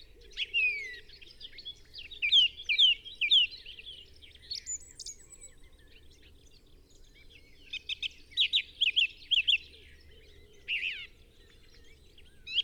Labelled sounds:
Song Thrush (Turdus philomelos)
- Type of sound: song